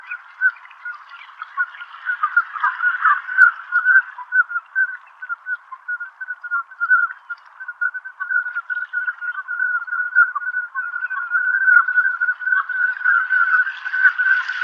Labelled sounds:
Common Scoter (Melanitta nigra)
- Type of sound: call, song
- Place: Straumsbukta, Norway
- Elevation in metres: 0
- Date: 2014-05-23 06:30
- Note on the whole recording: Same recording as XC179636 but shortened and filtered